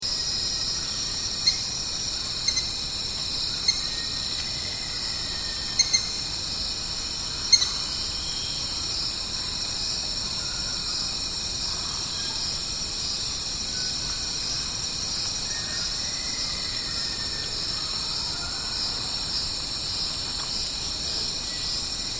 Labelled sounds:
Bat Falcon (Falco rufigularis)
- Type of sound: song
- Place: Sachavacayoc Lodge, Tambopata, Peru
- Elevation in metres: 270
- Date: 2003-10-03 7:00